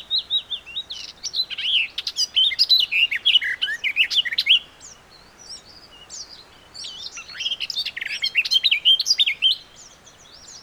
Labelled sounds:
Garden Warbler (Sylvia borin)